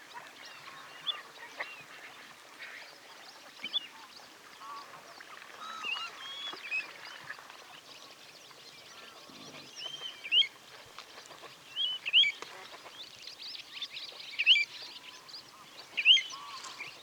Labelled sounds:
Pacific Golden Plover (Pluvialis fulva)
- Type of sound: flight call